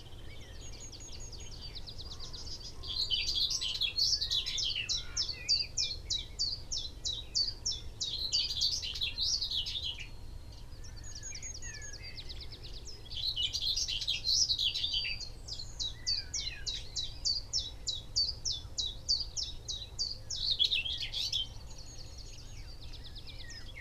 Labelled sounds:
Common Chiffchaff (Phylloscopus collybita)